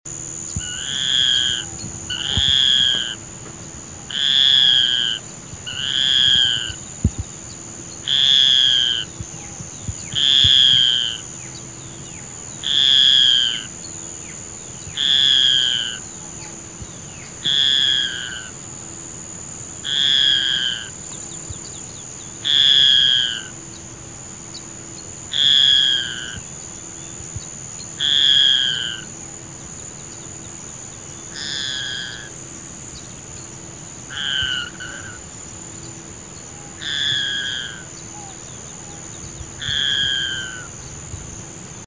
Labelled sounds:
Ocellated Crake (Micropygia schomburgkii)
- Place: Tapira, Minas Gerais State, Brazil
- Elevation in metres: 1000
- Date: 2007-03-08 09:30